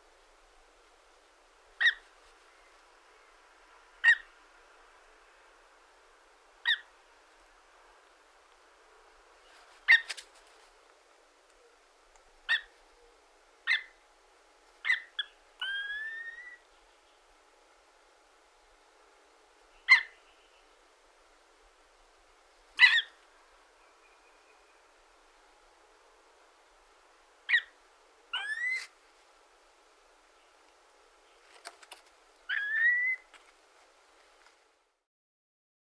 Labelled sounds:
Eurasian Curlew (Numenius arquata)
- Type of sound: call